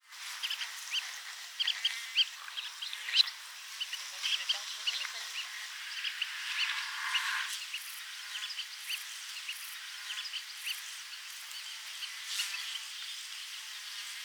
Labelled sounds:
Black-winged Pratincole (Glareola nordmanni)
- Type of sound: call, flight call, song
- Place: Arles, Bouches-du-Rhône, Provence-Alpes-Côte d'Azur, France
- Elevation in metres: 0
- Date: 2017-07-09 14:00
- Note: Inaccurate location (undisclosed site). Rare vagrant in France